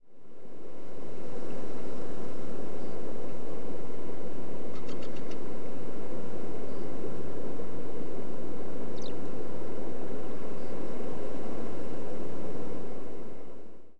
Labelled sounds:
Eurasian Skylark (Alauda arvensis)
- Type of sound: nocturnal flight call
- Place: Landsort, Nynäshamn Municipality, Stockholms län, Sweden
- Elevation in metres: 10
- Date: 2022-10-31 06:00
- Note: Fieldfare passing first, then Skylark